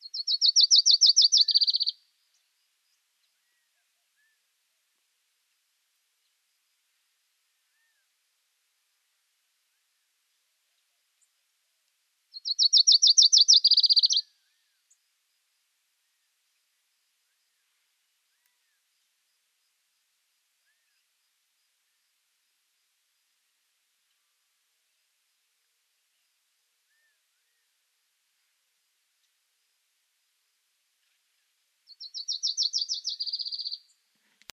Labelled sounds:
Lucy's Warbler (Leiothlypis luciae)
- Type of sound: song